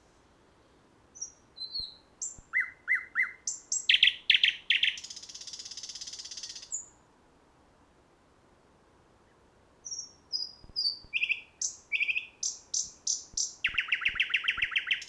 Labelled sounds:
Thrush Nightingale (Luscinia luscinia)
- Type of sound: song
- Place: Sørli, Lørenskog, Akershus, Norway
- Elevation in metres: 160
- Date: 2014-06-12 22:45